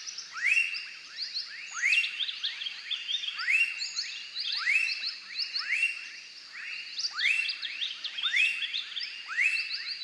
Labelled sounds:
Blue-faced Honeyeater (Entomyzon cyanotis)
- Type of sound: song